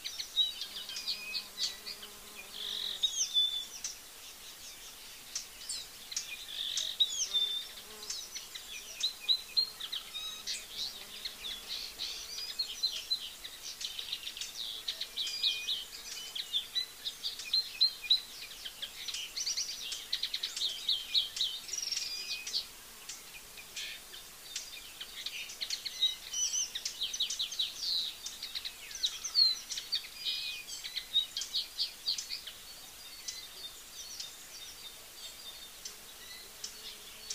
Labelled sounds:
Common Linnet (Linaria cannabina)